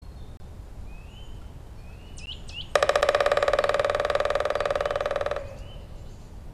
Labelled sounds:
Black Woodpecker (Dryocopus martius)
- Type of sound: drumming
- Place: Oder-Spree (near Spreenhagen), Brandenburg, Germany
- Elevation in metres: 40
- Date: 2014-02-09 09:05